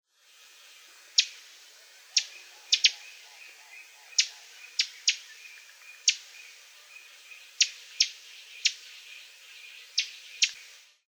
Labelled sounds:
Evergreen Forest Warbler (Bradypterus lopezi)
- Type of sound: alarm call
- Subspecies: mariae
- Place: Luwalo-area, Ndundulu forest, Udzungwa Mts., Tanzania
- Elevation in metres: 1850
- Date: 2011-10-29 17:46
- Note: Two individuals hiding in dense undergrowth